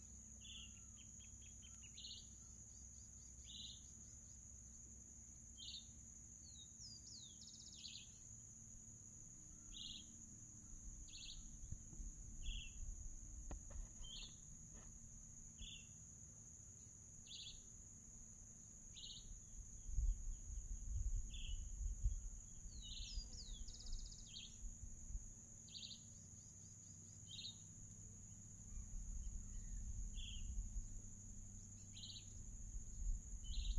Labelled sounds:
Chivi Vireo (Vireo chivi)
- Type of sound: song